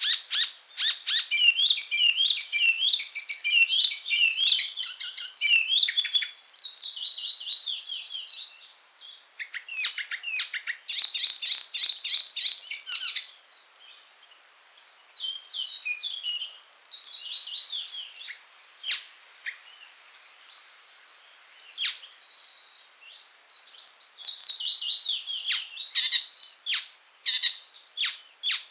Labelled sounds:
Icterine Warbler (Hippolais icterina)